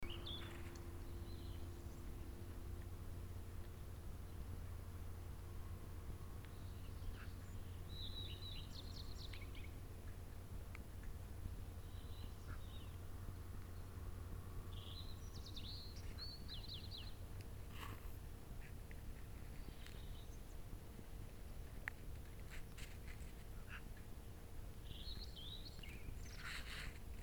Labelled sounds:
Common Redstart (Phoenicurus phoenicurus)
- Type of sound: song
- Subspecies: samamisicus
- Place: Tbilisi, Didi digomi, Kvemo Kartli, Georgia
- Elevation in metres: 850
- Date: 2011-04-17 05:30
- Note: singing male